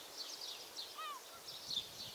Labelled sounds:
Lesser Black-backed Gull (Larus fuscus)
- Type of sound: flight call
- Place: Augan, Morbihan, Bretagne, France
- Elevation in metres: 90
- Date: 2020-03-31 20:00